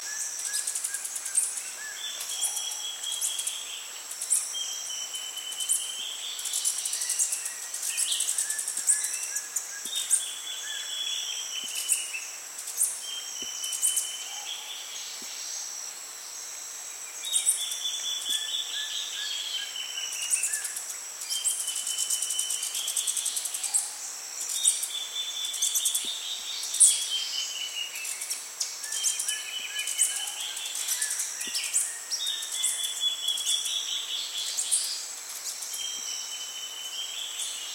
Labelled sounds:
Paradise Tanager (Tangara chilensis)
- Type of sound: call
- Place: Kourou, piste de la Montagne Plomb, French Guiana
- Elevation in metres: 10
- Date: 2019-04-30 11:00